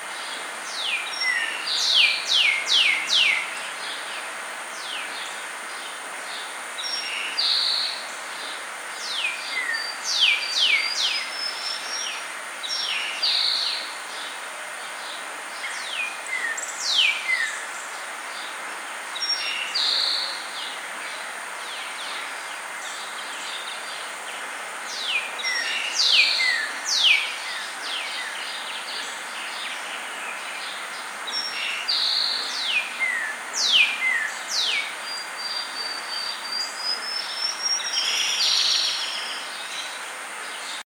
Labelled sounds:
Prairie Warbler (Setophaga discolor)
- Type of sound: song